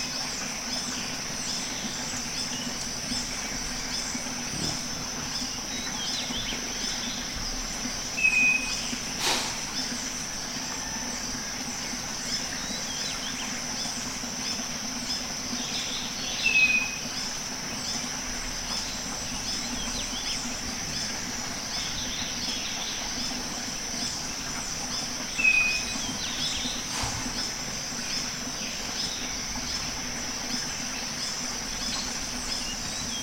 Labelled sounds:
Southern Nightingale-Wren (Microcerculus marginatus)
- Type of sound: song